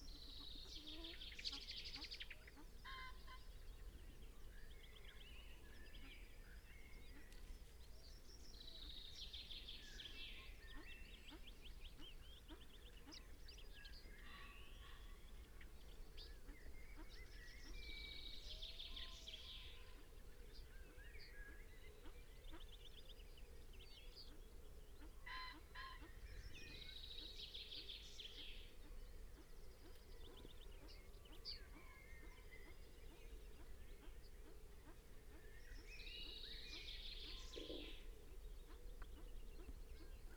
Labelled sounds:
Common Pheasant (Phasianus colchicus)
- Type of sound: call